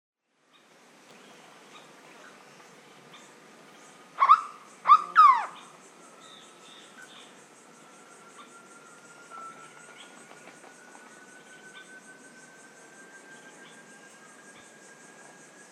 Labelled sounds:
Hooded Berryeater (Carpornis cucullata)
- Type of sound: song
- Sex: male
- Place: Salesópolis, São Paulo, Brazil
- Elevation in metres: 1200
- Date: 2016-10-31 08:30